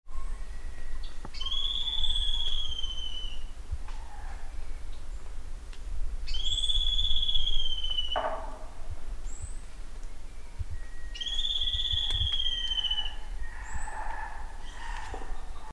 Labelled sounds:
Trilling Gnatwren (Ramphocaenus melanurus)
- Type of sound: song
- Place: Chan Chich lodge, Belize
- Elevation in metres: 140
- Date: 2019-03-07 10:10